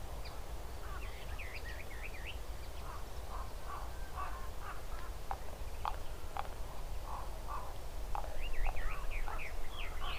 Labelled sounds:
Northern Raven (Corvus corax)
- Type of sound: song